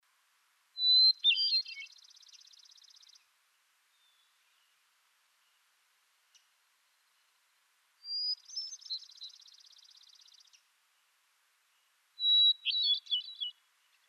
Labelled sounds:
Hermit Thrush (Catharus guttatus)
- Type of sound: song
- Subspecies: auduboni
- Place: Jasper National Park, Division No. 15, Alberta, Canada
- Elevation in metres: 2100
- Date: 2014-06-11 08:26
- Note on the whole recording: Individual No 3; singing from exposed perch on the top of a 15m spruce; interval shortened by 20 seconds at 1:53 based on a forum question by Sean Roach, I originally used auduboni (see e.g., Campbell et al Birds BC); IOC includes munroi, which Campbell et al do not recognize, so for XC purposes munroi may be better, but see Phillips 1991, which puts a "?" for inclusion in the Canadian Rockies in the range of munroi. To me, birds here look most like auduboni types